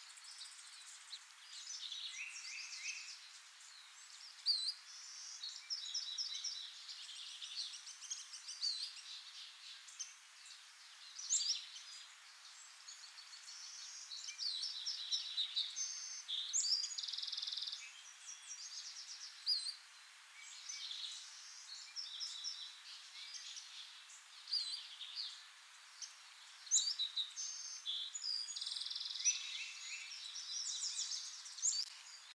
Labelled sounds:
Pacific-slope Flycatcher (Empidonax difficilis)
- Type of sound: song